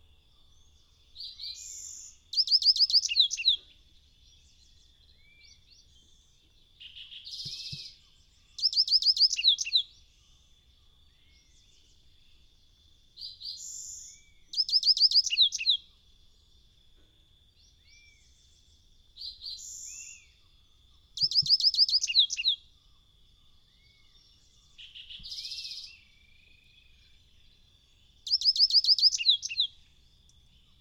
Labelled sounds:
Yellow-eyed Junco (Junco phaeonotus)
- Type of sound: song